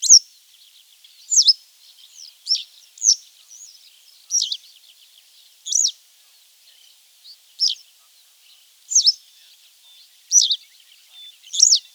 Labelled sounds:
Western Yellow Wagtail (Motacilla flava)
- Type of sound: Call